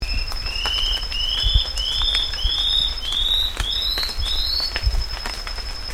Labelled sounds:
Xingu Scale-backed Antbird (Willisornis vidua)
- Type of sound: song
- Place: Tocantins, Brazil
- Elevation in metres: 150
- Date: 2009-04-20 07:30